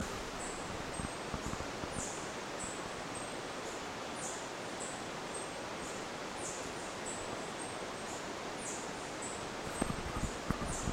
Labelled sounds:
Lazuline Sabrewing (Campylopterus falcatus)
- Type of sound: song
- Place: Parque Nacional Yacambú, Lara, Venezuela
- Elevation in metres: 1800
- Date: 2011-08-07 07:00